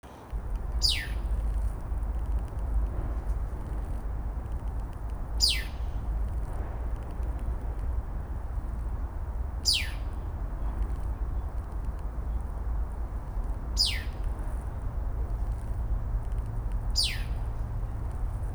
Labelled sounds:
White-browed Laughingthrush (Pterorhinus sannio)
- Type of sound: call
- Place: Shanghai, Shang Hai Shi, China
- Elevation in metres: 0
- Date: 2022-12-06 17:05